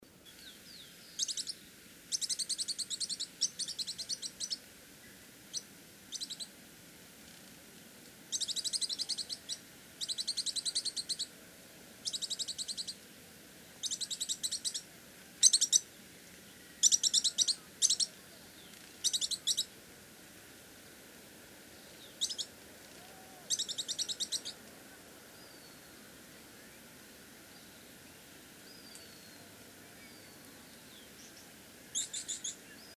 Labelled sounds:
Plain-mantled Tit-Spinetail (Leptasthenura aegithaloides)
- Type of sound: nupcial
- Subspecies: aegithaloides
- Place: Mahuida, La Reina, Santiago, Chile
- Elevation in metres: 900
- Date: 2009-09-26 13:00
- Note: Chilean name: Tijeral, Sonido Nupcial